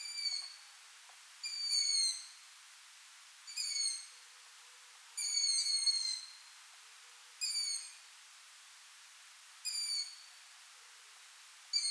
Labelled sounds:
Long-eared Owl (Asio otus)
- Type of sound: begging call